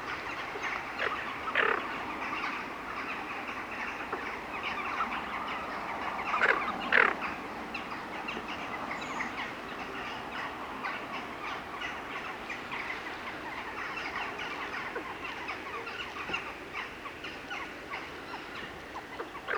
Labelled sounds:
Tufted Duck (Aythya fuligula)